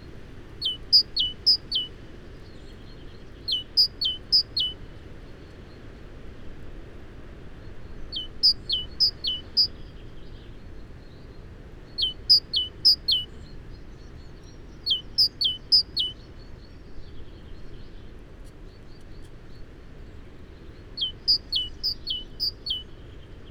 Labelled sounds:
Great Tit (Parus major)
- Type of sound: song